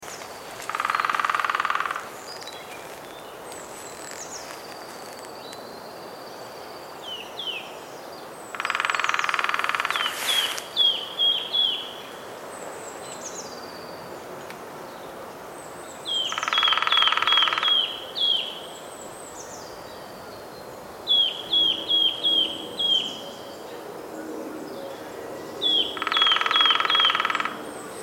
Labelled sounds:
Lesser Spotted Woodpecker (Dryobates minor)
- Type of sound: drumming
- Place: Castricum, Castricum, Noord-Holland, Netherlands
- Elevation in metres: 20
- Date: 2014-03-13 08:30